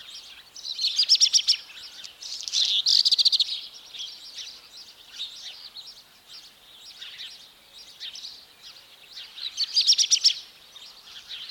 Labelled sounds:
Black Redstart (Phoenicurus ochruros)
- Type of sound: song
- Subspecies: gibraltariensis
- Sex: male
- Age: adult
- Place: Rodersdorf, Dorneck, Solothurn, Switzerland
- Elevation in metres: 360
- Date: 2021-03-28 07:00